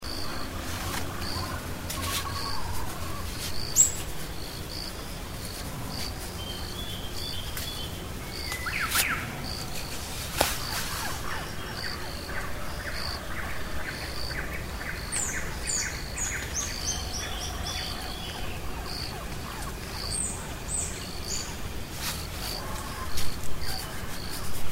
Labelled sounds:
Reddish Hermit (Phaethornis ruber)
- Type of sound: song
- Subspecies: ruber
- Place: Paragominas, PA, Brazil, Bacia 315
- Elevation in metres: 315
- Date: 2010-08-13 06:30